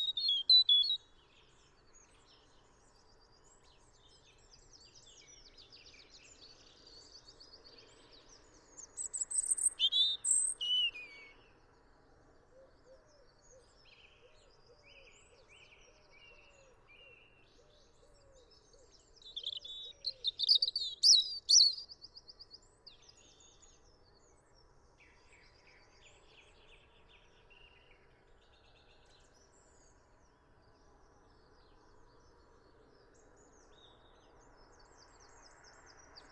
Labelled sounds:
European Robin (Erithacus rubecula)
- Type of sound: song